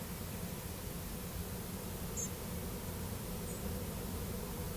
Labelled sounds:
European Robin (Erithacus rubecula)
- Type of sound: nocturnal flight call
- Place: Vienna (near Wien), Wien, Wien, Austria
- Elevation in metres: 200
- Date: 2024-04-03 04:18